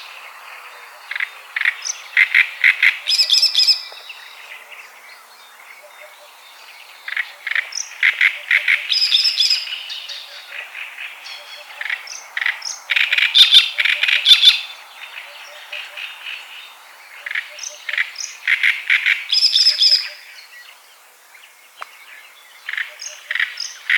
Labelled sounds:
Great Reed Warbler (Acrocephalus arundinaceus)
- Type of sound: song